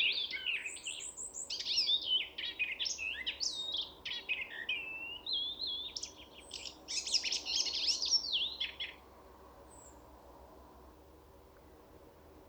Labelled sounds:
Icterine Warbler (Hippolais icterina)
- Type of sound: song